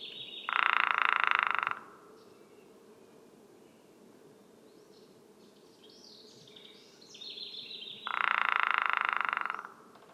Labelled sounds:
Hairy Woodpecker (Leuconotopicus villosus)
- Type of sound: drumming